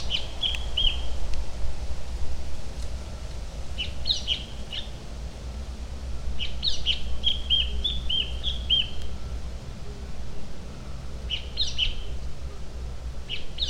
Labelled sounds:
Black Bulbul (Hypsipetes leucocephalus)
- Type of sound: song
- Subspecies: leucocephalus
- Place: Dongzhai Nature Reserve, Henan Province, China
- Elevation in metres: 180
- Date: 2017-05-01 07:30